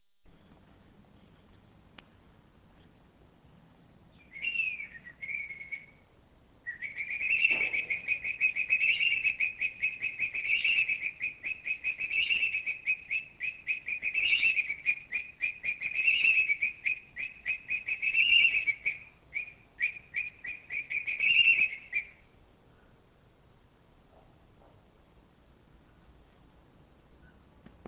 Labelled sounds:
Black Hawk-Eagle (Spizaetus tyrannus)
- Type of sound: call
- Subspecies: tyrannus
- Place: Parque Natural Augusto Rushi, São José dos Campos, SP, Brazil
- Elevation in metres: 870
- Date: 2010-10-25 10:04
- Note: Territorial called, with display of wing tips